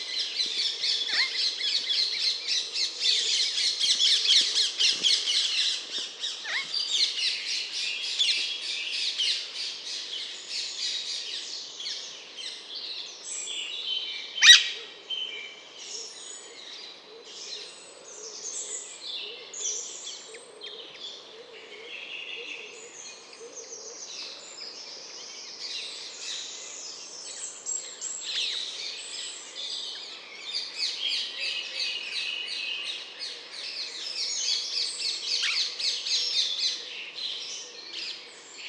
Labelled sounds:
Alexandrine Parakeet (Psittacula eupatria)
- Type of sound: call
- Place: Antony, Hauts-de-Seine, Île-de-France, France
- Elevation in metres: 60
- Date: 2021-03-14 07:30